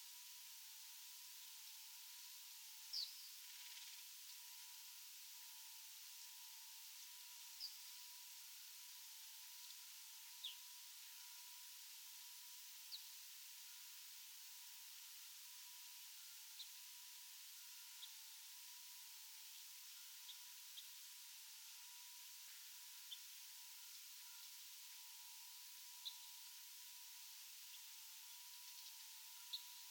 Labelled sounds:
Ortolan Bunting (Emberiza hortulana)
- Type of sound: nocturnal flight call